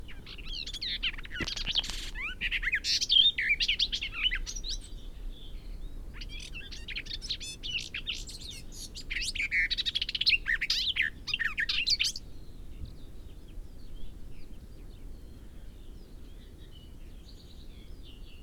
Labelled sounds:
Garden Warbler (Sylvia borin)
- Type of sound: song
- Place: Ryedale District (near Helperthorpe), North Yorkshire, England, United Kingdom
- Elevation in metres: 80
- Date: 2013-05-13 06:26